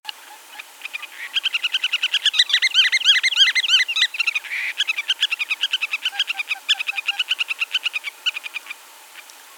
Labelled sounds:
Hudsonian Godwit (Limosa haemastica)
- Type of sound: song
- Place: Melt Ponds north of Oil Spill Hill, United States
- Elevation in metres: 360
- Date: 2022-05-07 15:30